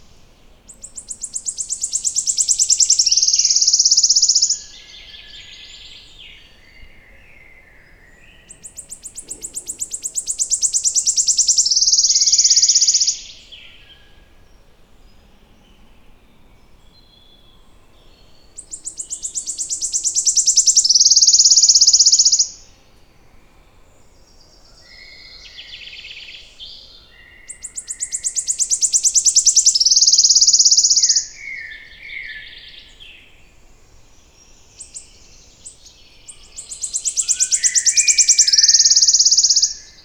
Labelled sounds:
Wood Warbler (Phylloscopus sibilatrix)
- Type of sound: song